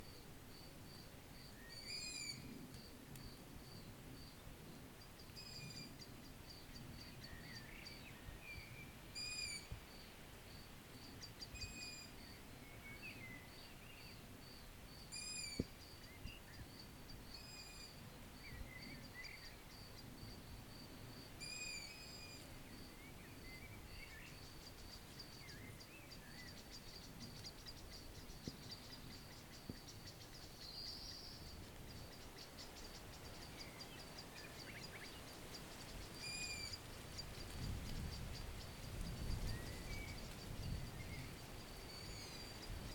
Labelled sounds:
Long-eared Owl (Asio otus)
- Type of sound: begging call
- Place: Arrondissement de Cholet (near Beaupréau-en-Mauges), Maine-et-Loire, Pays de la Loire, France
- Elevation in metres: 100
- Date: 2022-06-07 21:54